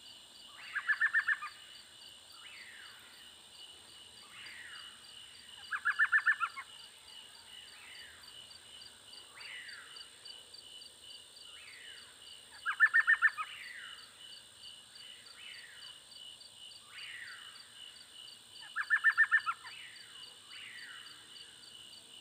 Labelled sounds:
Elf Owl (Micrathene whitneyi)
- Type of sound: song